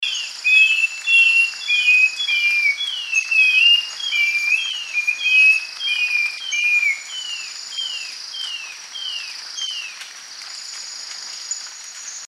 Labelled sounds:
Striated Wren-Babbler (Ptilocichla mindanensis)
- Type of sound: partial song, song
- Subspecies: minuta
- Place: nr Milan waterfall, Taft, Samar NP, Eastern Visayas, Philippines
- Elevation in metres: 130
- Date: 2020-02-19 15:13